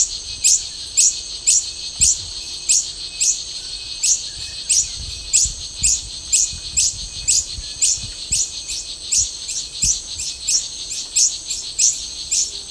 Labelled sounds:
Long-billed Hermit (Phaethornis longirostris)
- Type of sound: song